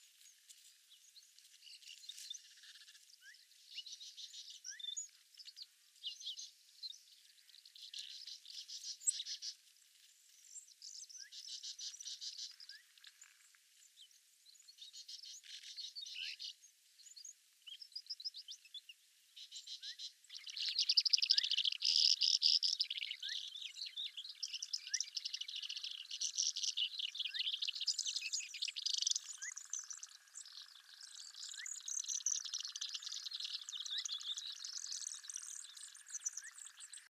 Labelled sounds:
Brewer's Sparrow (Spizella breweri)
- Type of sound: song